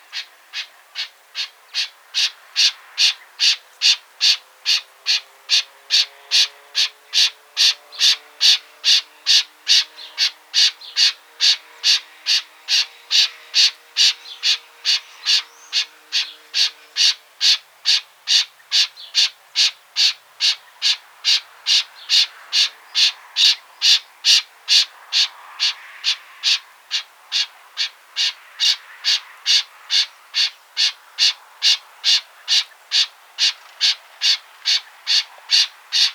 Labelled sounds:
Red-legged Partridge (Alectoris rufa)
- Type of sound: alarm call